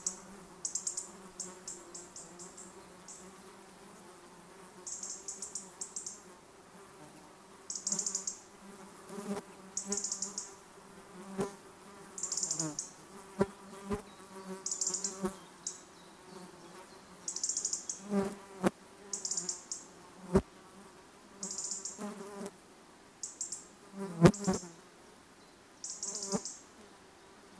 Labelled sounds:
European Robin (Erithacus rubecula)
- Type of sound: alarm call